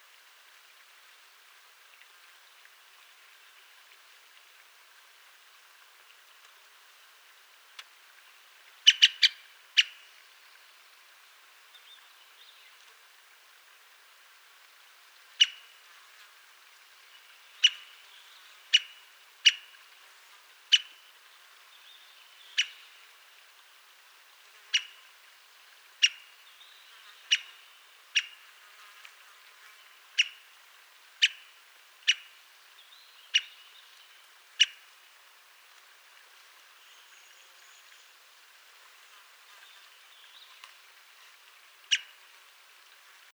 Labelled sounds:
American Three-toed Woodpecker (Picoides dorsalis)
- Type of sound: call